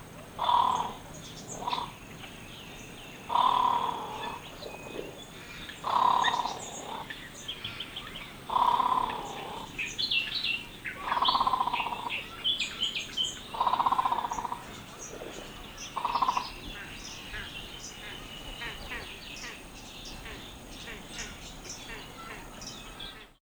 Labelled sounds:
Great Crested Grebe (Podiceps cristatus)
- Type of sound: call